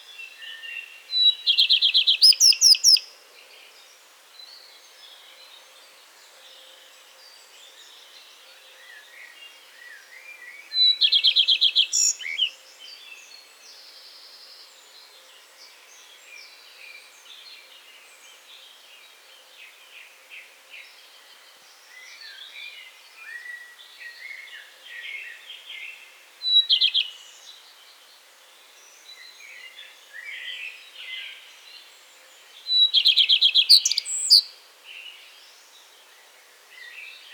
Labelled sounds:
Common Redstart (Phoenicurus phoenicurus)
- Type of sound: song